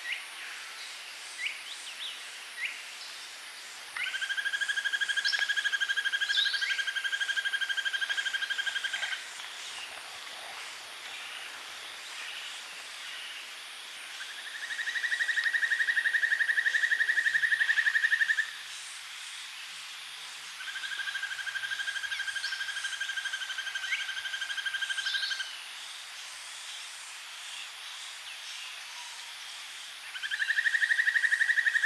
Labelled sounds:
White-necked Puffbird (Notharchus hyperrhynchus)